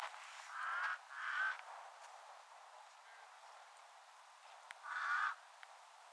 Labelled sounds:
Brown-necked Raven (Corvus ruficollis)
- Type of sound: flight call
- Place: Cidade Velha, Ribeira Grande de Santiago, Ribeira Grande de Santiago, Cape Verde
- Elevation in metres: 320
- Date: 2022-04-13 14:00